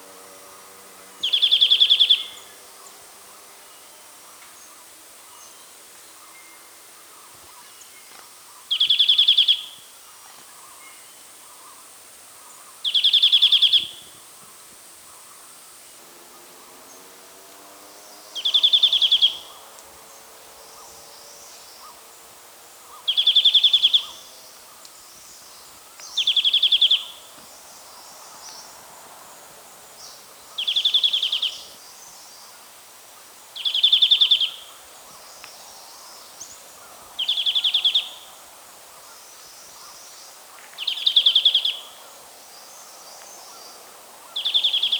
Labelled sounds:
Chestnut-vented Nuthatch (Sitta nagaensis)
- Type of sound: song
- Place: Tha Pha, Mae Chaem District, Chiang Mai, Thailand
- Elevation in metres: 1700
- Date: 1986-01-26 17:00
- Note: One in dead, tall tree above nest hole 15m up. Evergreen forest along Mae Chaem Road. Call of partner close by